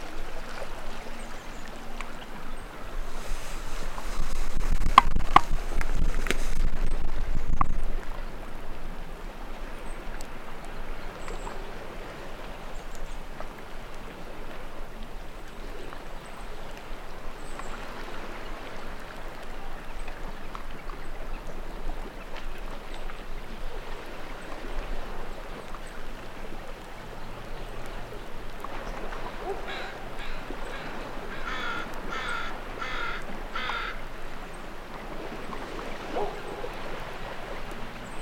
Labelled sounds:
Surfbird (Calidris virgata)
- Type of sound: call